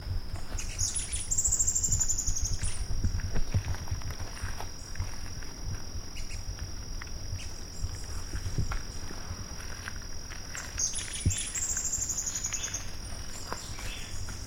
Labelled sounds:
Roraiman Flycatcher (Myiophobus roraimae)
- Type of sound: song
- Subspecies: rufipennis
- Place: Reserva Forestal El Zarza, track beyond signpost. Provincia de Zamora Chinchipe, Ecuador
- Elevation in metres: 1600
- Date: 2020-02-03 08:50